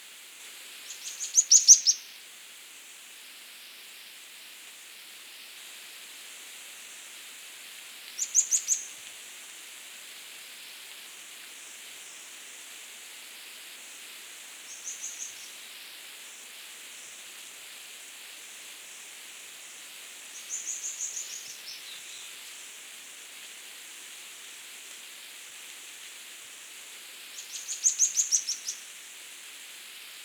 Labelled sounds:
Streaked Xenops (Xenops rutilans)
- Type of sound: song
- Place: Rio Mambucaba, Angra dos Reis, Rio de Janeiro, Brazil
- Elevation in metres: 20
- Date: 1997-06-10 10:40